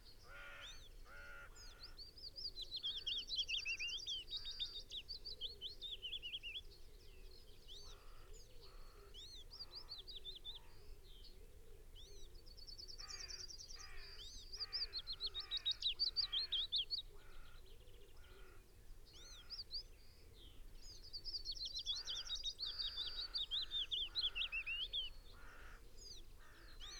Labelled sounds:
Willow Warbler (Phylloscopus trochilus)